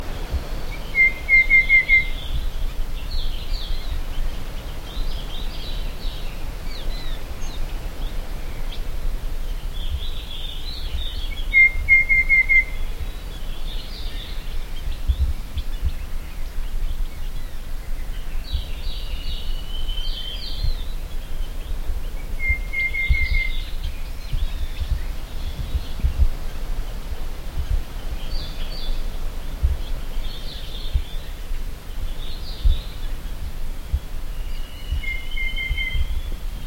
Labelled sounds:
Rufous-capped Babbler (Cyanoderma ruficeps)
- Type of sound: song
- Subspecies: davidi
- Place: Hunan province, Ba Da Gong Shan, China
- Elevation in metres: 1500
- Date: 2010-06-06